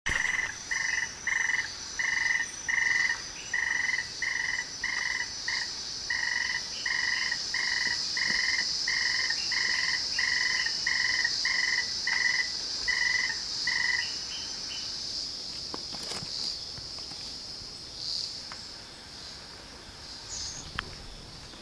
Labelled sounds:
Tatama Tapaculo (Scytalopus alvarezlopezi)
- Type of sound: song
- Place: Apia, Reserva Forestal de AguaBonita (Risaralda), Colombia
- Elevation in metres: 1780
- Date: 2012-07-24 09:06